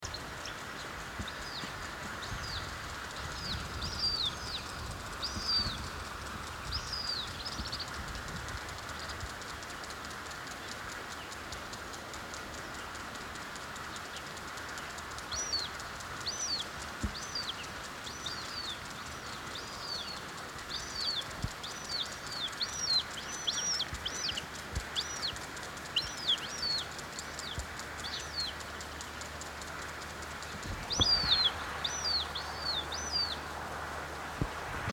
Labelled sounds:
Western Marsh Harrier (Circus aeruginosus)
- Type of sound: call
- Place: Campo Charro (near Cilloruelo), Salamanca, Castilla y León, Spain
- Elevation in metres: 800
- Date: 2022-07-31 10:00